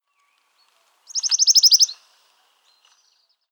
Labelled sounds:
Western Bonelli's Warbler (Phylloscopus bonelli)
- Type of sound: song
- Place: Sierra de Cádiz (near Grazalema), Cádiz, Andalucía, Spain
- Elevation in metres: 750
- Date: 2018-05-26 13:00